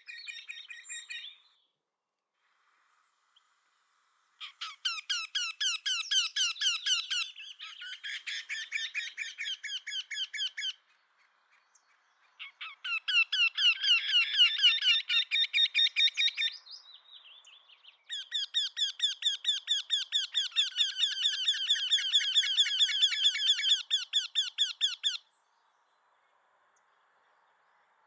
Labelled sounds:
Eurasian Wryneck (Jynx torquilla)